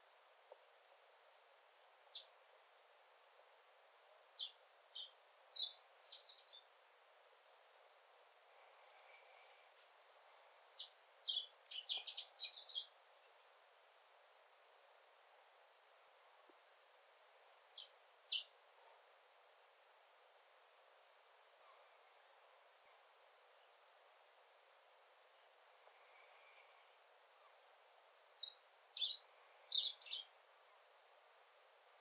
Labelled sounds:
Cetti's Warbler (Cettia cetti)
- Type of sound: song